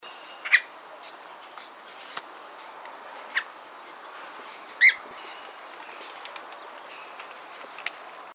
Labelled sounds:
Nutting's Flycatcher (Myiarchus nuttingi)
- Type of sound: call
- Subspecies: inquietus
- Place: Oaxaca, El Yagul Ruins, Mexico
- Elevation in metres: 1700
- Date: 2016-01-18 10:00
- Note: Response to playback from a bird (probably the same one as in XC301234 ) in arid deciduous thorn scrub. The M. cinerascens from XC301232 had been chasing these birds around